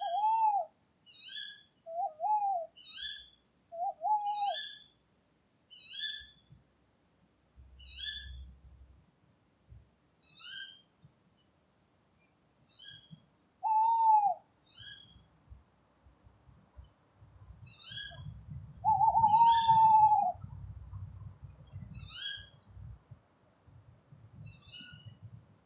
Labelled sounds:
Tawny Owl (Strix aluco)